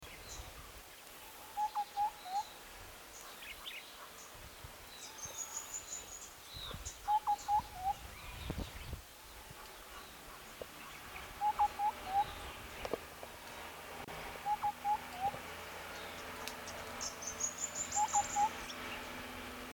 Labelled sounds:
Indian Scimitar Babbler (Pomatorhinus horsfieldii)
- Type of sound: song
- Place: Sighur Ghat road, Tamil Nadu, India
- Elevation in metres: 1500
- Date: 2010-01-22